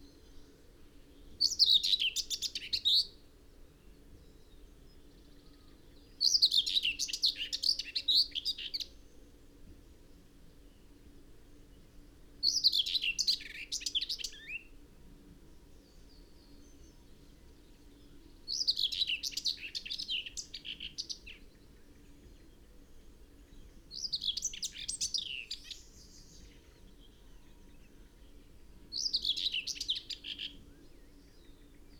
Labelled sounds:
Common Whitethroat (Curruca communis)
- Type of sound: song